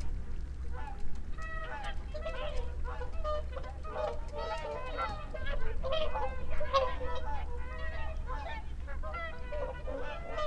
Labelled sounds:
Whooper Swan (Cygnus cygnus)